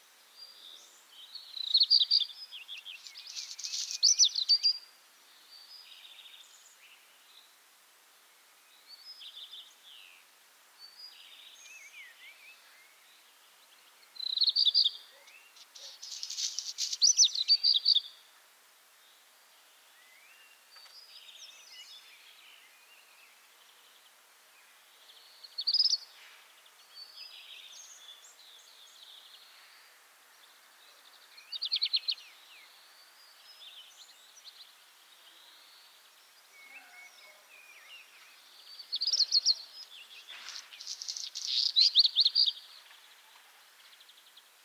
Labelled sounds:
Black Redstart (Phoenicurus ochruros)
- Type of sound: song